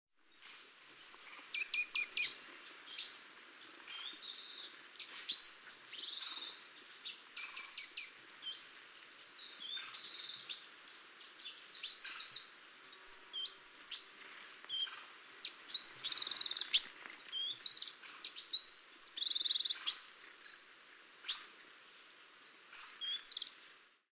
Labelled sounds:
Yellow-bellied Fantail (Chelidorhynx hypoxanthus)